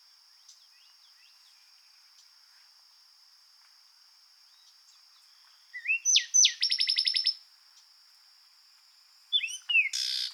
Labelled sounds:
Zapata Wren (Ferminia cerverai)
- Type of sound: song